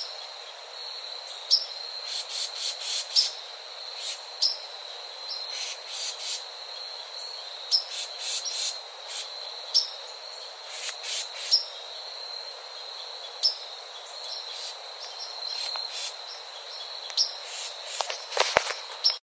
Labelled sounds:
White-throated Sparrow (Zonotrichia albicollis)